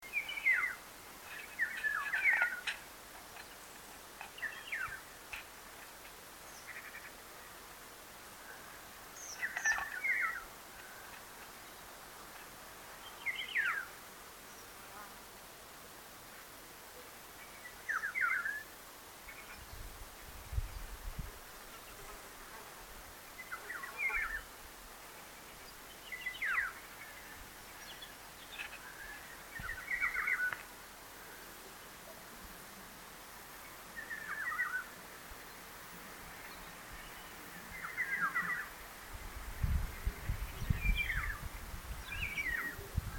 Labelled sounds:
Eurasian Golden Oriole (Oriolus oriolus)
- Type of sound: song
- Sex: female, male
- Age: adult
- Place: Gmina Leszno (near Grądy), Powiat warszawski zachodni, Mazowieckie, Poland
- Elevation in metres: 90
- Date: 2023-08-10 08:30
- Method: in the hand